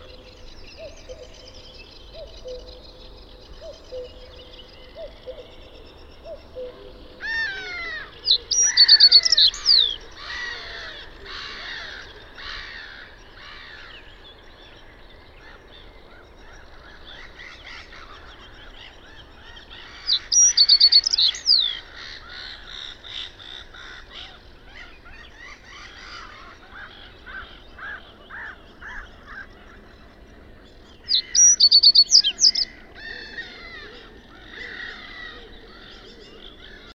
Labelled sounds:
Common Reed Bunting (Emberiza schoeniclus)
- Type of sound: song